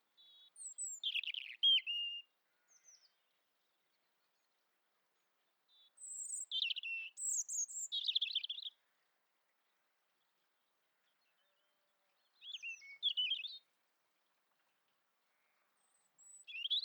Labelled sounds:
European Robin (Erithacus rubecula)
- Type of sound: song